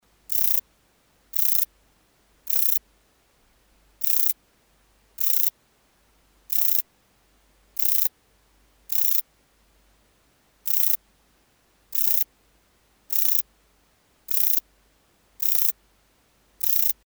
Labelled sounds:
Sicilian Bush-cricket (Pterolepis elymica)
- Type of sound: song
- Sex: male
- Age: adult
- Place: Trapani, Provincia di Trapani, Sicilia, Italy
- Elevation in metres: 0
- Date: 2006-09-13 03:00
- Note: Studio recording of specimen collected earlier in 2006. Location may not be very accurate